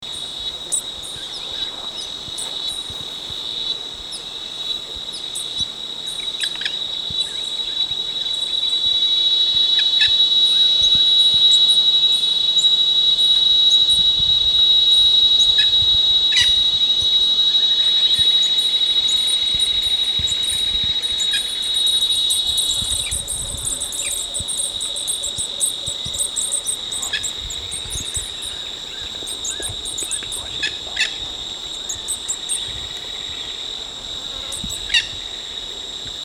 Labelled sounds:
Opal-crowned Tanager (Tangara callophrys)
- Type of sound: call
- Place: Manoel Urbano, Acre, Brazil
- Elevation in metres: 170
- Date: 2018-08-19 07:00